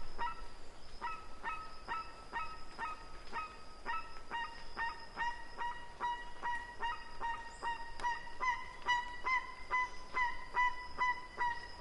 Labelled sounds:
Crested Guan (Penelope purpurascens)
- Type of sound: call